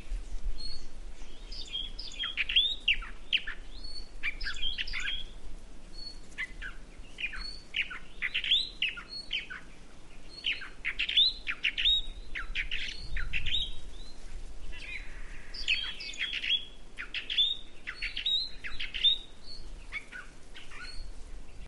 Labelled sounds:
Galapagos Mockingbird (Mimus parvulus)
- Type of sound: song